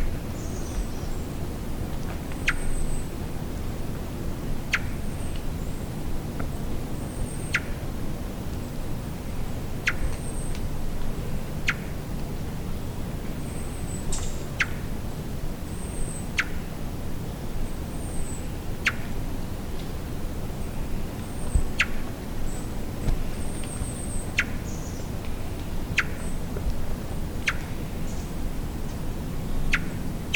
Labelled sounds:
Varied Thrush (Ixoreus naevius)
- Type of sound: call